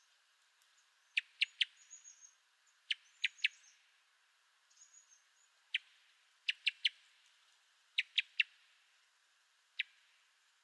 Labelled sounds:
Hermit Thrush (Catharus guttatus)
- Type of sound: call